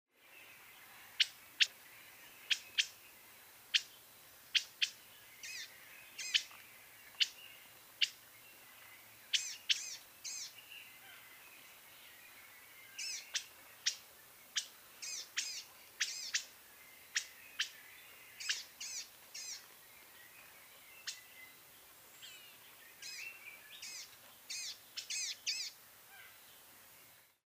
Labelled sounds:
Bewick's Wren (Thryomanes bewickii)
- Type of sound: call
- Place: Laguna Meadows Trail, Big Bend National Park, Brewster Co., Texas, United States
- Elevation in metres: 2000
- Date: 2011-06-22 08:15